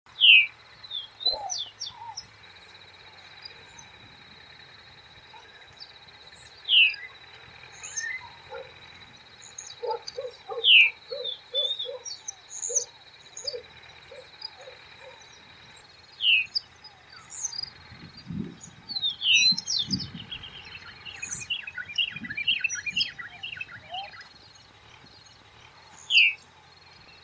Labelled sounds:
White-rumped Monjita (Xolmis velatus)
- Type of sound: song
- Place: Tabapuã, Cocalzinho de Goiás, Goiás, Brazil
- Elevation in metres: 1100
- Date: 2018-01-18 06:31